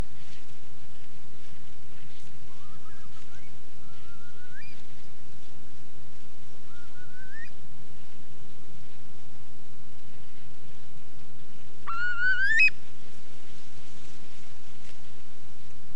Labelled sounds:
Eurasian Curlew (Numenius arquata)
- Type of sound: nocturnal flight call
- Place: Tacumshane, Wexford, County Wexford, Ireland
- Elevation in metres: 0
- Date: 2022-07-06 00:00